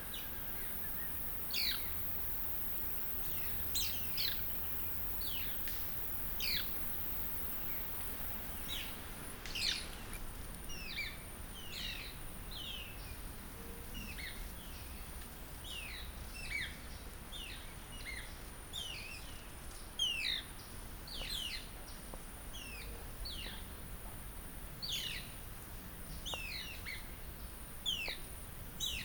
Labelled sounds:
Golden-collared Manakin (Manacus vitellinus)
- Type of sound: song